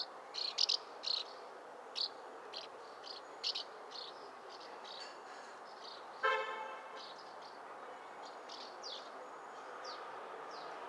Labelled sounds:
Common House Martin (Delichon urbicum)
- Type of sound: flight call